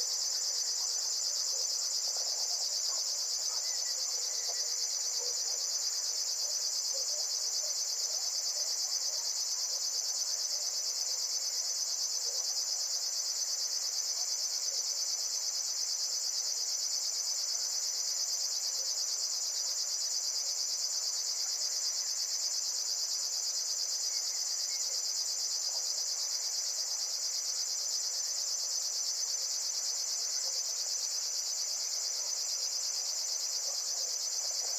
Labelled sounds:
River Warbler (Locustella fluviatilis)
- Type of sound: song